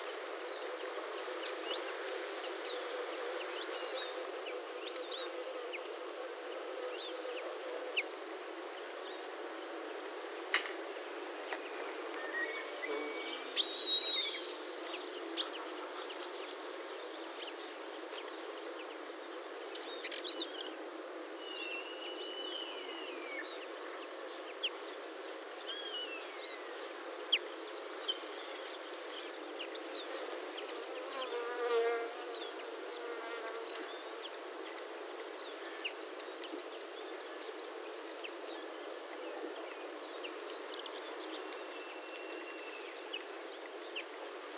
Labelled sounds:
Eurasian Siskin (Spinus spinus)
- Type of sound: flight call
- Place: Aghione, Haute-Corse, Corse, France
- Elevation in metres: 70
- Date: 2021-03-01 10:30